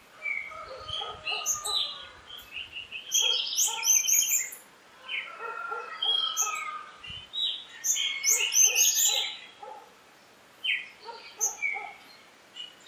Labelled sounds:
Crowned Slaty Flycatcher (Griseotyrannus aurantioatrocristatus)
- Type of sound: song